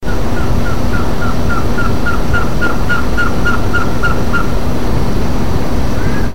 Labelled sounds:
Surucua Trogon (Trogon surrucura)
- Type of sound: song
- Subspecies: aurantius
- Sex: male
- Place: Hotel Donati, Itatiaia NP, Rio de Janeiro state, Brazil
- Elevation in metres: 950
- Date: 1991-07-01 09:00
- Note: male singing in the forest